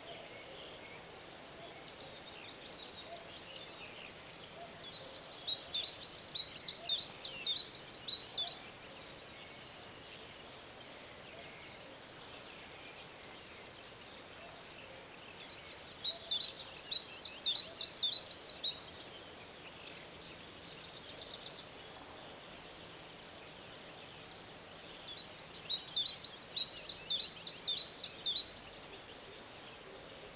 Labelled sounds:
Common Chiffchaff (Phylloscopus collybita)
- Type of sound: song